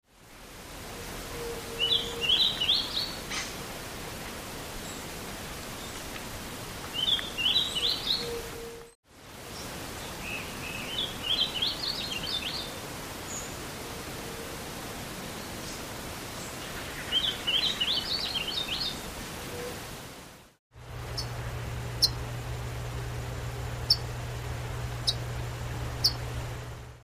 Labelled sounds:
Blue Bunting (Cyanocompsa parellina)
- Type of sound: call, song
- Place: Lamanai Outpost Lodge, Belize
- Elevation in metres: 20
- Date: 2011-03-27